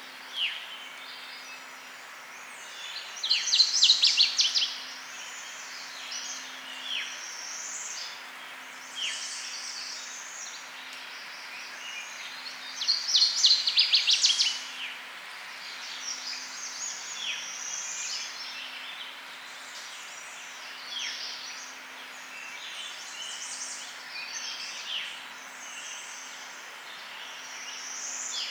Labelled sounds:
Northern Waterthrush (Parkesia noveboracensis)
- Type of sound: song